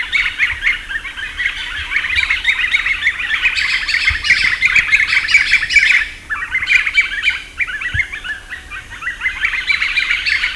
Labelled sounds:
White-fronted Nunbird (Monasa morphoeus)
- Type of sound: song